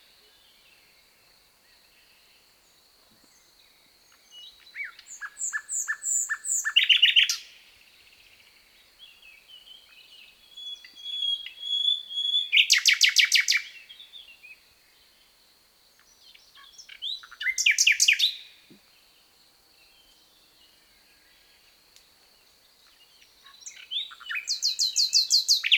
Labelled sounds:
Common Nightingale (Luscinia megarhynchos)
- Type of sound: song